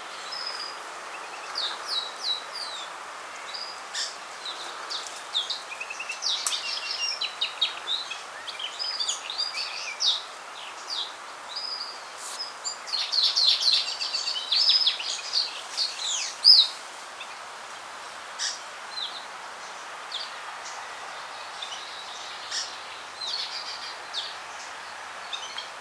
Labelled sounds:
Common Chaffinch (Fringilla coelebs)